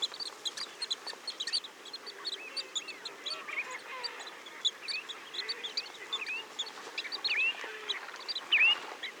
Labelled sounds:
Little Stint (Calidris minuta)
- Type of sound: flight call
- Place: Zavkhan, Uvs, Mongolia
- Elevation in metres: 1100
- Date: 2022-09-05 18:30